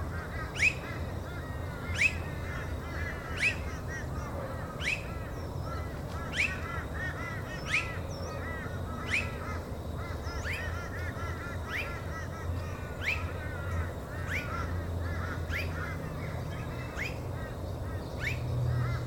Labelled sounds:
Blue-faced Honeyeater (Entomyzon cyanotis)
- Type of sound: begging call